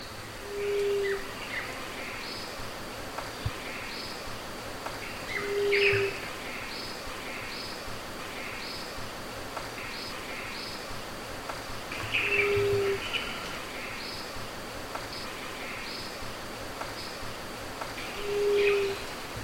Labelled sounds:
Ruddy Quail-Dove (Geotrygon montana)
- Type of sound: song
- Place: Nova Veneza, Santa Catarina state, Brazil
- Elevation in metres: 450
- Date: 2013-11-17 14:30